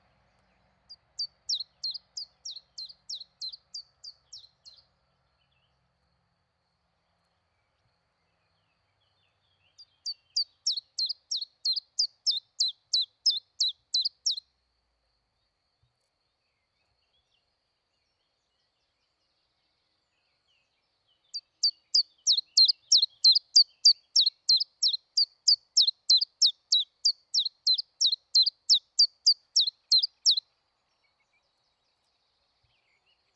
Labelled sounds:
Common Chiffchaff (Phylloscopus collybita)
- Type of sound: song
- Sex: male
- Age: adult
- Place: Arrondissement de Montbard (near Pouillenay), Côte-d'Or, Bourgogne-Franche-Comté, France
- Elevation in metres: 260
- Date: 2023-06-05 08:30
- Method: in the hand